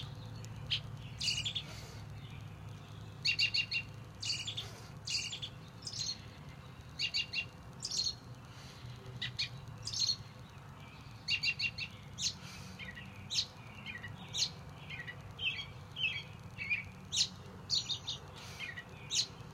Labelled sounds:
American Robin (Turdus migratorius)